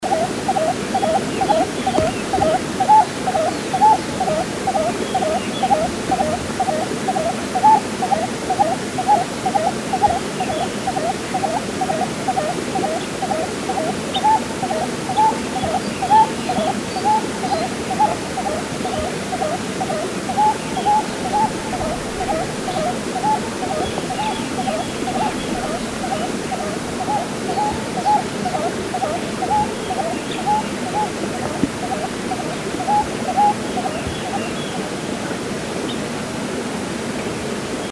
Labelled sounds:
Grey-breasted Seedsnipe (Thinocorus orbignyianus)
- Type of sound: song
- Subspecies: orbignyianus
- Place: La Rioja: near Tres Piedras, Serranías del Famatina, Argentina
- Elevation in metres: 3140
- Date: 2019-11-03 07:51